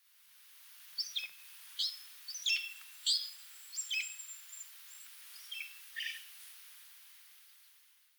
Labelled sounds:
Red-billed Blue Magpie (Urocissa erythroryncha)
- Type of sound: call
- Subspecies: magnirostris
- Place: Phou Sam Soum (pine forest), Xiangkhouang Province, Laos
- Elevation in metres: 1800
- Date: 2021-01-20 08:00
- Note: 2 or 3 birds calling, part of a small group at dawn